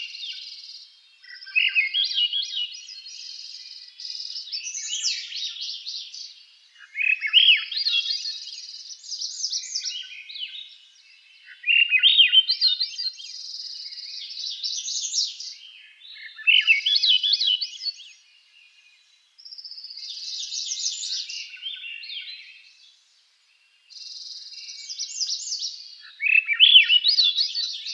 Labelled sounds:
Swainson's Thrush (Catharus ustulatus)
- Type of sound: song